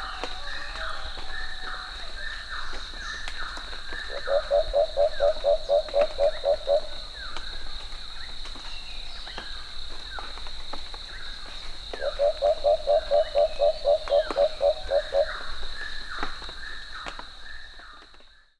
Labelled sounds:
Alor Boobook (Ninox plesseni)
- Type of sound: song